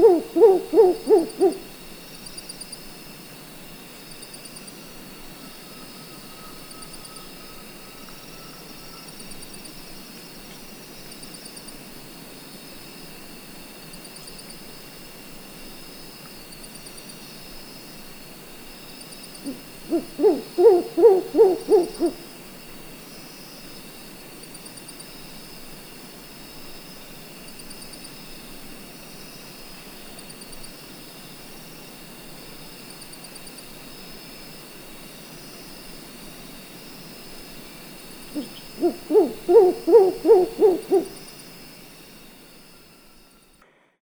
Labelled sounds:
Mottled Owl (Strix virgata)
- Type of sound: canto